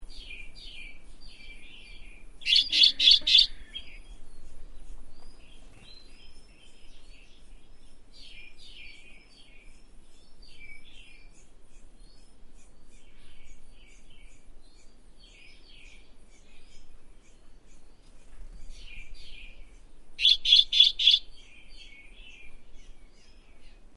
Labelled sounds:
Small Ground Finch (Geospiza fuliginosa)
- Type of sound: song
- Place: Camino a Bahia Tortuga, Puerto Ayora, Santa Cruz, Galapagos, Ecuador
- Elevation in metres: 30
- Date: 2011-04-03 08:38
- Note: Male at very close range